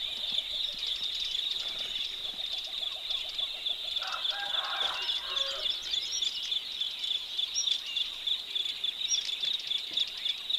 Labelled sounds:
Madagascar Wagtail (Motacilla flaviventris)